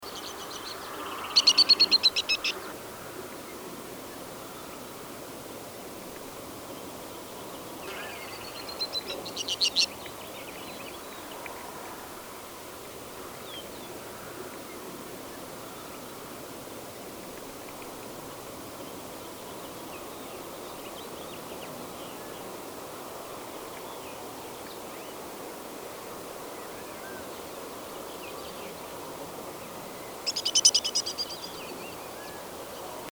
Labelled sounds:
White-throated Swift (Aeronautes saxatalis)
- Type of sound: flight call
- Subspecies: saxatalis
- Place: Colorado National Monument, Mesa County, Colorado, United States
- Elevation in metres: 2000
- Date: 2015-04-23 10:56